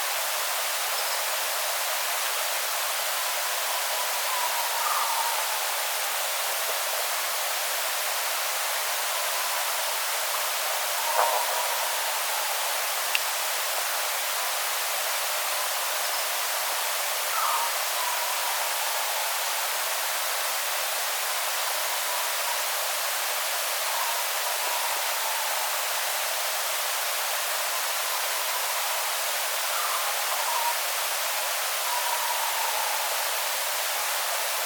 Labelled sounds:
Latham's Francolin (Peliperdix lathami)